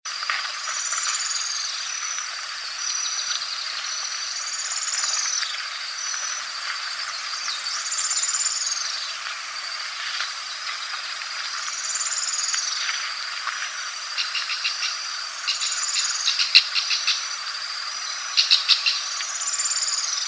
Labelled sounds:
Olive Spinetail (Cranioleuca obsoleta)
- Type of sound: song
- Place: Sendero Chachí, Parque Provincial Moconá, Misiones, Argentina
- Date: 2007-04-13